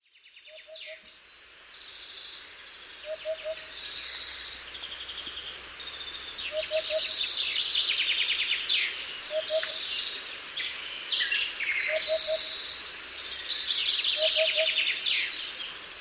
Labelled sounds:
Eurasian Hoopoe (Upupa epops)
- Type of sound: song
- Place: Tiszafured, Hungary
- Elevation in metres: 90
- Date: 2010-09-05 07:00